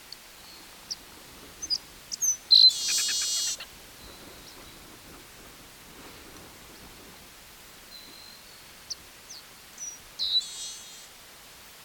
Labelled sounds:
White-browed Blackbird (Leistes superciliaris)
- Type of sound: call, song
- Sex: male
- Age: adult
- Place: Exaltacion, Yacuma, Departamento del Beni, Bolivia
- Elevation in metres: 140
- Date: 2022-12-10 15:51
- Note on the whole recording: at the end a call when it decides to fly to another place